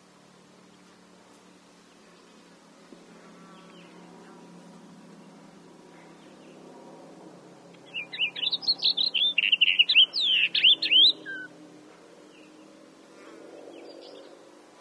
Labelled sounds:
Common Rock Thrush (Monticola saxatilis)
- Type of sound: song